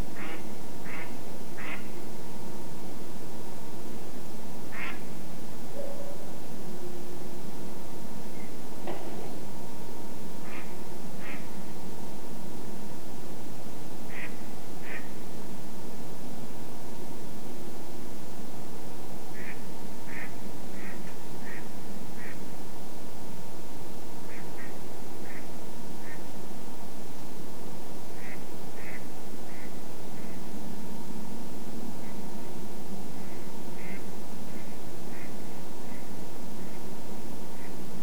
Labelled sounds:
Mallard (Anas platyrhynchos)
- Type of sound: nocturnal flight call